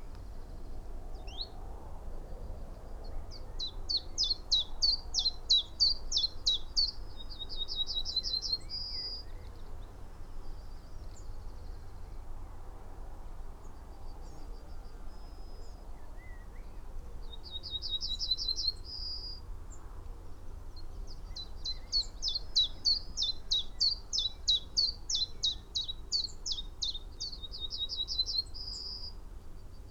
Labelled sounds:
Common Chiffchaff (Phylloscopus collybita)